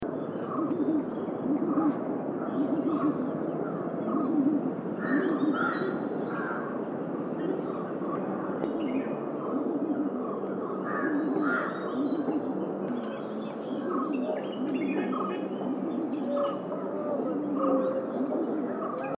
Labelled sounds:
Nilgiri Wood Pigeon (Columba elphinstonii)
- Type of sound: song
- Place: Doddabatta area, Ooty, Nilgiris, Tamil Nadu, India
- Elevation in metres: 2600
- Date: 2016-02-07 07:46